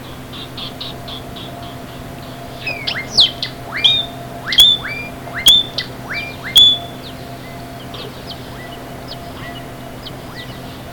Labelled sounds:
Melodious Blackbird (Dives dives)
- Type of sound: Song
- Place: Yucatan, Uxmal Ruins, Mexico
- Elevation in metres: 40
- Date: 1990-10-16
- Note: Another Melodious Blackbird in background